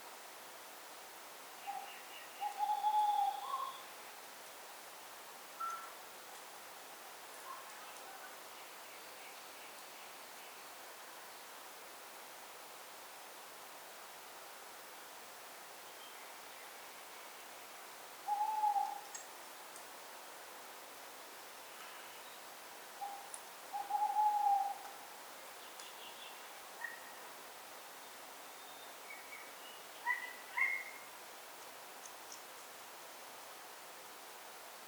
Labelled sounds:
Tawny Owl (Strix aluco)